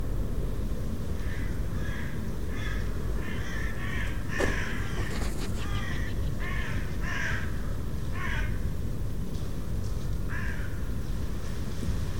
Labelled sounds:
Carrion Crow (Corvus corone)
- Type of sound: flight call, nocturnal flight call
- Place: Great Britain (near Hunmanby), North Yorkshire, England, United Kingdom
- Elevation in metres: 60
- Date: 2021-03-14 04:55